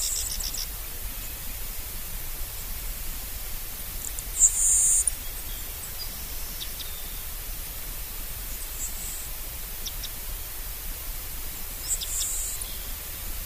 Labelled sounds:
Sedge Wren (Cistothorus stellaris)